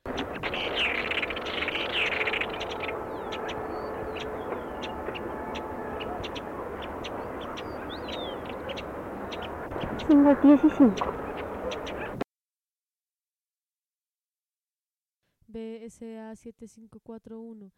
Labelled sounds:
Apolinar's Wren (Cistothorus apolinari)
- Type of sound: dueto
- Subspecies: apolinari
- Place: Humedal de Tibanica, Bosa, Bogotá D.C., Colombia
- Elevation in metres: 2546
- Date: 2000-06-01